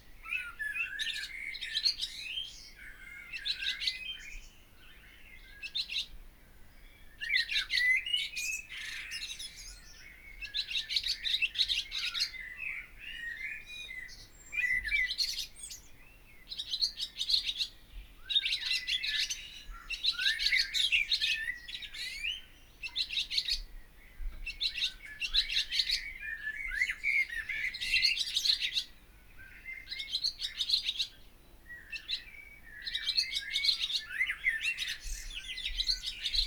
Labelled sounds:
Barn Swallow (Hirundo rustica)
- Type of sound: song